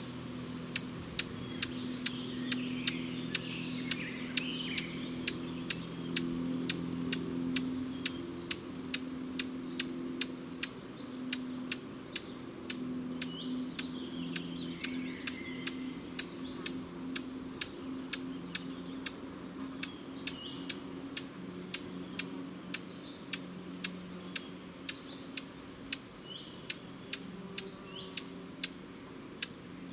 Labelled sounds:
Lesser Whitethroat (Curruca curruca)
- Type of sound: call